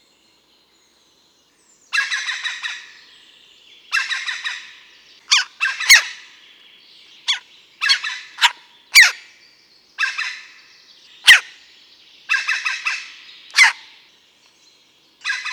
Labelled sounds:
European Green Woodpecker (Picus viridis)
- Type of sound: begging call